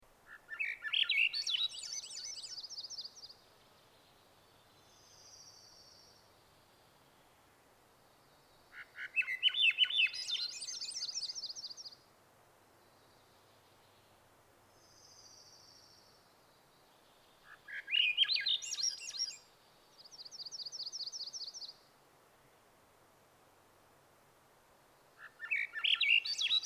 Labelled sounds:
Swainson's Thrush (Catharus ustulatus)
- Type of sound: call, song
- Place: Beluga, Kenai Peninsula Borough, Alaska, United States
- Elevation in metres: 40
- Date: 2014-05-26 09:50